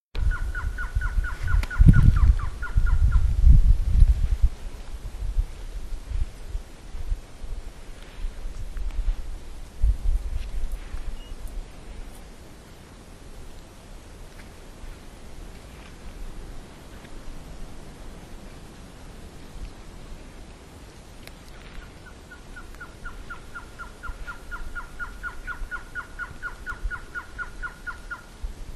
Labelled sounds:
Blue-crowned Trogon (Trogon curucui)
- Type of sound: song
- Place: Baraúna, Rio Grande do Norte, Brazil
- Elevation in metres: 150
- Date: 2017-10-27 09:16